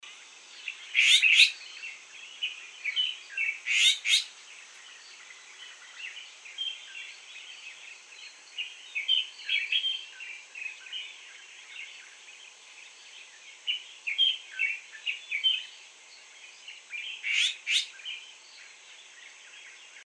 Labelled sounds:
Azure-winged Magpie (Cyanopica cyanus)
- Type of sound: call
- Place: Maipo, Hong Kong, China
- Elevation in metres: 0
- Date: 2017-06-24 05:12